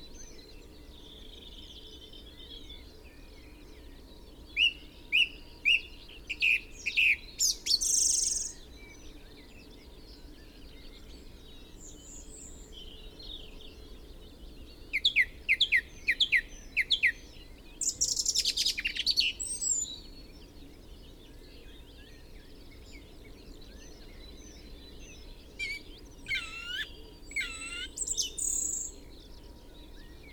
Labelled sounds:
Song Thrush (Turdus philomelos)
- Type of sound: song